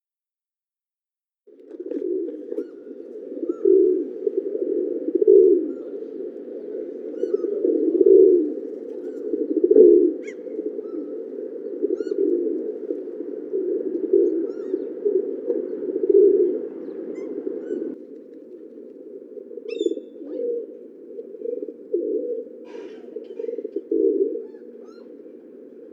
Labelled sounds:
Rock Dove (Columba livia)
- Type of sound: song
- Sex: male
- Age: adult
- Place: Tromsø, Tromsø, Troms og Finnmark, Norway
- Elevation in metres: 5
- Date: 2020-05-14 09:00
- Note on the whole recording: Feral pigeons in city center